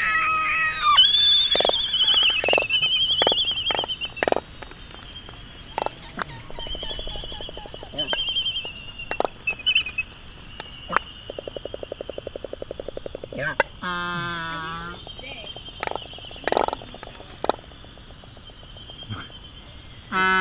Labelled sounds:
Laysan Albatross (Phoebastria immutabilis)